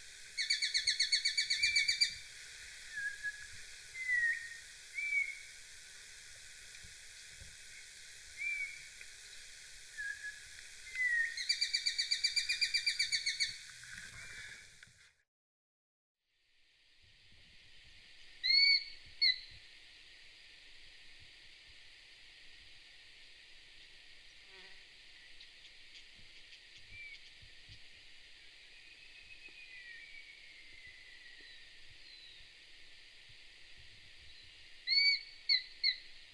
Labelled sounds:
White-breasted Hawk (Accipiter chionogaster)